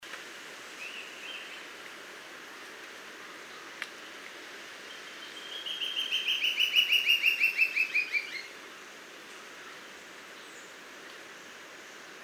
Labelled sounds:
Planalto Woodcreeper (Dendrocolaptes platyrostris)
- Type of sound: song
- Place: Parque do Zizo, Sao Paulo state, Brazil
- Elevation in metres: 700
- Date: 2006-11-07 07:49
- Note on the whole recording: humid forest - five songs at longish intervals